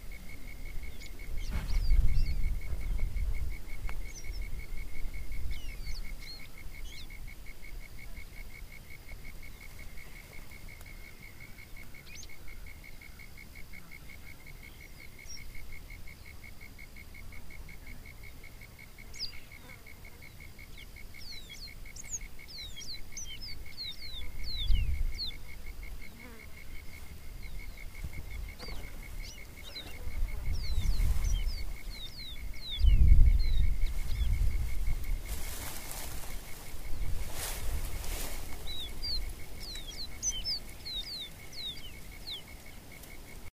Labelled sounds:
Pearly-bellied Seedeater (Sporophila pileata)
- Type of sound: song